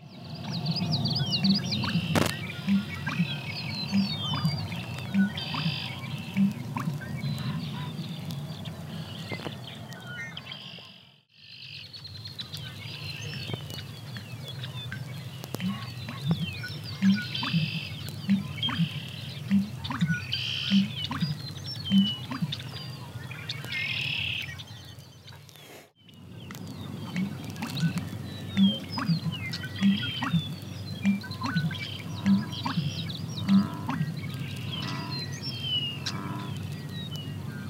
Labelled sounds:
American Bittern (Botaurus lentiginosus)
- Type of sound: song